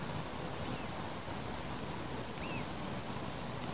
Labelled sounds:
Eurasian Wigeon (Mareca penelope)
- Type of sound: flight call, nocturnal flight call
- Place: Massena (near Villeneuve-d'Ascq), Nord, Hauts-de-France, France
- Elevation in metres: 30
- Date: 2021-11-23 00:15
- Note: Previously a mystery, identified by Ulf Elman Normalized at - 3 dB